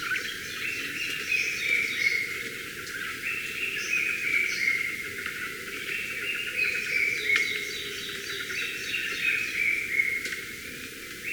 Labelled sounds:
Barred Long-tailed Cuckoo (Cercococcyx montanus)
- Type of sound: song